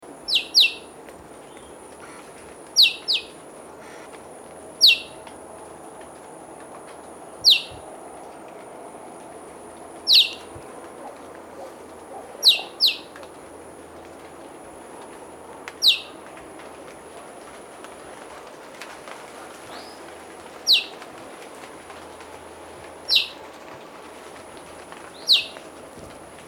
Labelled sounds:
Micronesian Starling (Aplonis opaca)
- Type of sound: call
- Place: Saipan, Northern Mariana Islands, Micronesia